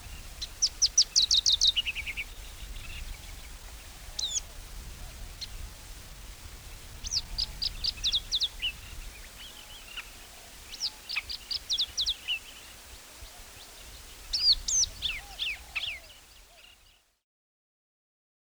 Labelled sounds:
Horsfield's Bush Lark (Mirafra javanica)
- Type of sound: song